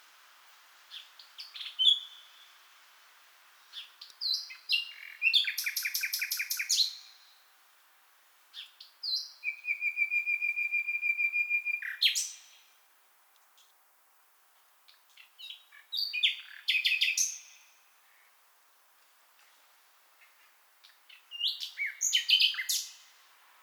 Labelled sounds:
Common Nightingale (Luscinia megarhynchos)
- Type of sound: song